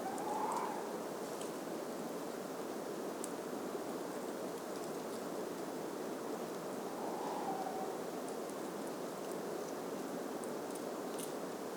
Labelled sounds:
Tawny Owl (Strix aluco)
- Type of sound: song